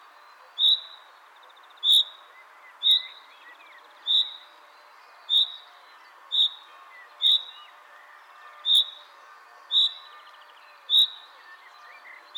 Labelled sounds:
Common Chaffinch (Fringilla coelebs)
- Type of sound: call, rain-call
- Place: Hägendorf, Olten, Solothurn, Switzerland
- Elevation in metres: 500
- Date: 2018-03-31 17:35